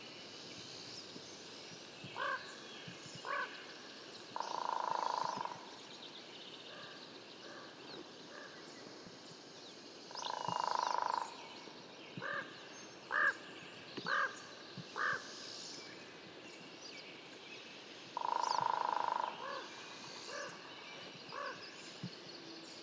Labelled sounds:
Hairy Woodpecker (Leuconotopicus villosus)